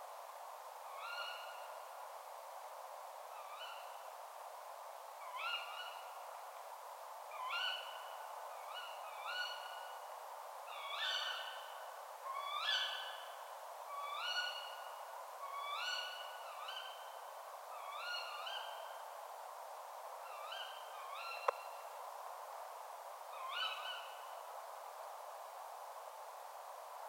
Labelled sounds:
Tawny Owl (Strix aluco)
- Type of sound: call